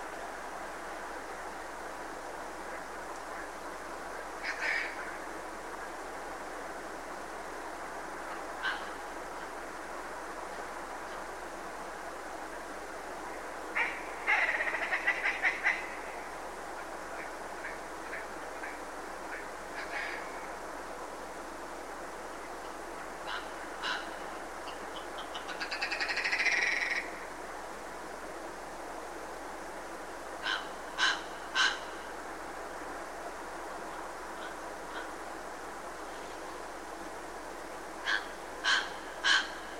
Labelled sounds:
Willow Ptarmigan (Lagopus lagopus)
- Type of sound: song